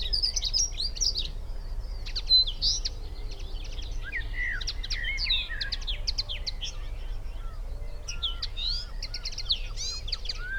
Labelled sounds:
Common Linnet (Linaria cannabina)